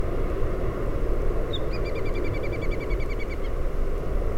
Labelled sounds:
Little Grebe (Tachybaptus ruficollis)
- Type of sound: nocturnal flight call
- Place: Tacumshin Lake (East End), County Wexford, Ireland
- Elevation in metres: 0
- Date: 2022-07-29 02:00